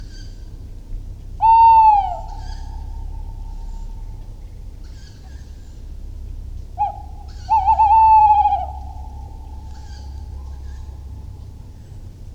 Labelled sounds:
Tawny Owl (Strix aluco)
- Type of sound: begging call, song
- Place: Eka, Trögden, Uppland, Sweden
- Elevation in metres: 0
- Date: 2022-05-14 23:28